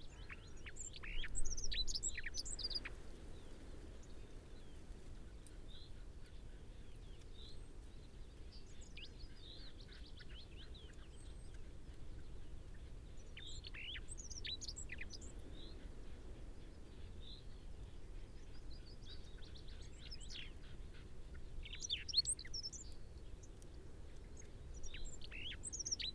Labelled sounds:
Dunnock (Prunella modularis)